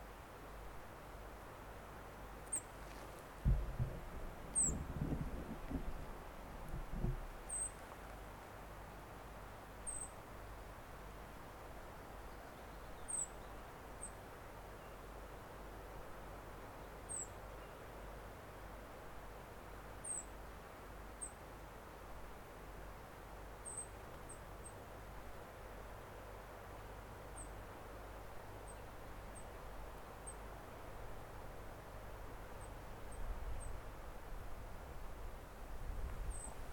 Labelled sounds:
European Robin (Erithacus rubecula)
- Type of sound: call